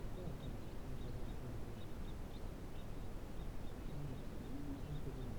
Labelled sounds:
Red Crossbill (Loxia curvirostra)
- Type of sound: flight call
- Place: Sääre, Torgu vald, Saaremaa, Estonia
- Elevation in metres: 10
- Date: 2023-10-23 09:30